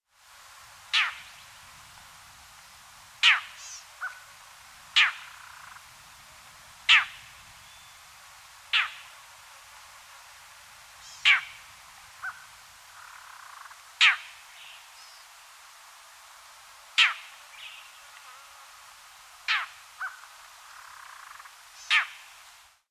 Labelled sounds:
Long-tailed Mockingbird (Mimus longicaudatus)
- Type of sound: call
- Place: El Limon, Lambayeque, Peru
- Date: 2007-12-25 08:30
- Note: ID certainty 100%. (Archiv. tape 521 side A track 132 seq. A)